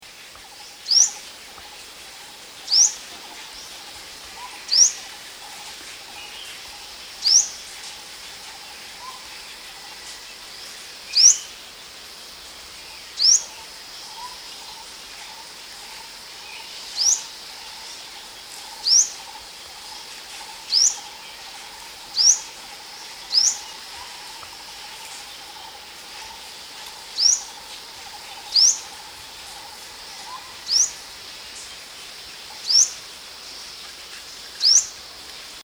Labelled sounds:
Olive-backed Sunbird (Cinnyris jugularis)
- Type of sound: call
- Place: Khao Yai National Park, Nakhon Ratchasima, Thailand
- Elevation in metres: 780
- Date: 2002-04-17